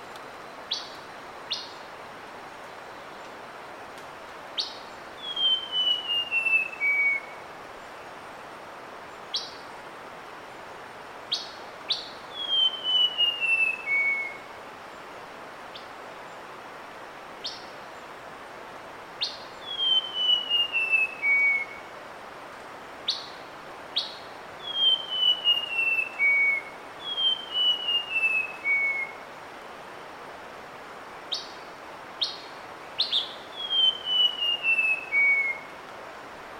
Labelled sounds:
Moustached Babbler (Malacopteron magnirostre)
- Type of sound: call